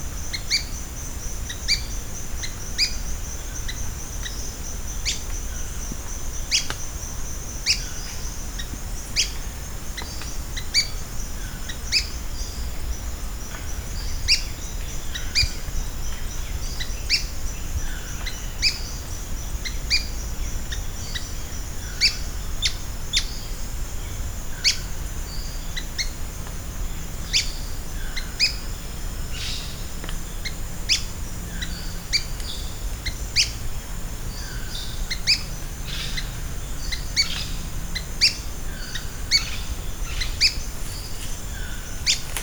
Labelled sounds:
Ochre-bellied Flycatcher (Mionectes oleagineus)
- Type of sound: song